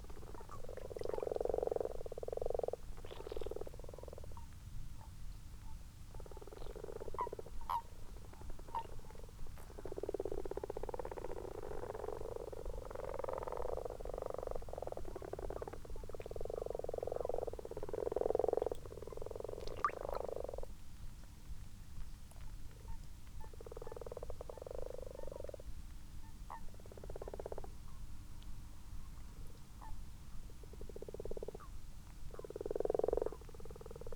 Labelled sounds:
Common Frog (Rana temporaria)
- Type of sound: advertisement call